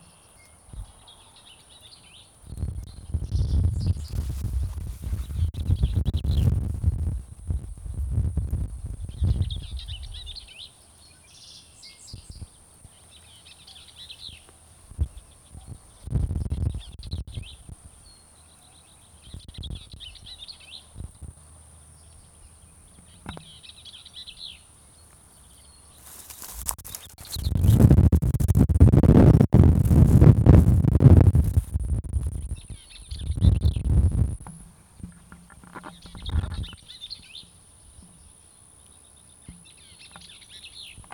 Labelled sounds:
Bell's Vireo (Vireo bellii)
- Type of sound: song
- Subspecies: bellii
- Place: 4 (near Mansfield), Red River Parish, Louisiana. RRNWR, Cemetery general area, United States
- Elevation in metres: 50
- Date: 2013-05-11 13:40